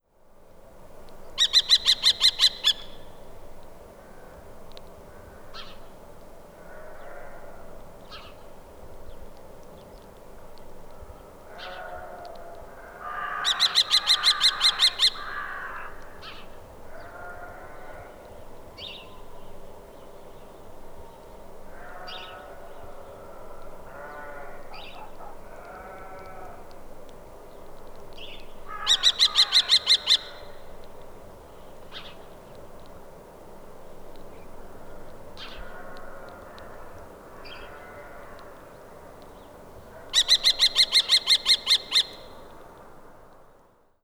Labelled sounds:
Common Kestrel (Falco tinnunculus)
- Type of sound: call
- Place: Valencia de Don Juan (near San Román de los Oteros), León, Castilla y León, Spain
- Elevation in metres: 800
- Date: 2024-01-07 8:35